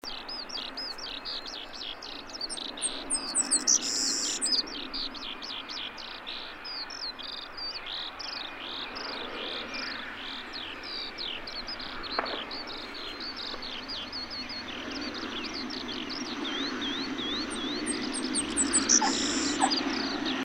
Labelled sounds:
Eurasian Skylark (Alauda arvensis)
- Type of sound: song
- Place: Victoria Airport, North Saanich, Vancouver Island, BC, Canada
- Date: 2013-04-21 08:06